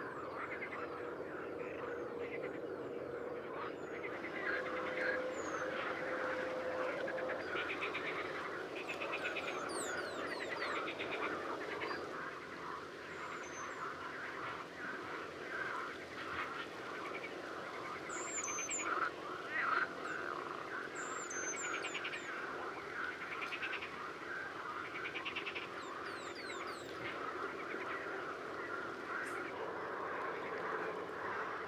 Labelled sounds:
Black-headed Penduline Tit (Remiz macronyx)
- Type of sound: call